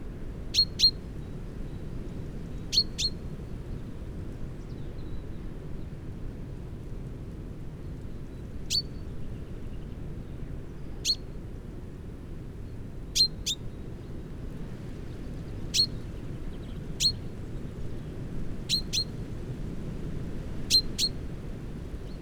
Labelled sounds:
Common Chaffinch (Fringilla coelebs)
- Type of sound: call
- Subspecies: coelebs
- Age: adult
- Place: Ryedale District (near Weaverthorpe), North Yorkshire, England, United Kingdom
- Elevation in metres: 110
- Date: 2023-02-02 07:26